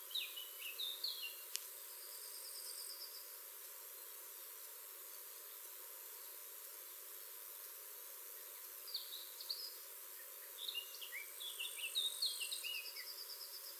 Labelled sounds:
Eurasian Blackcap (Sylvia atricapilla)
- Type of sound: song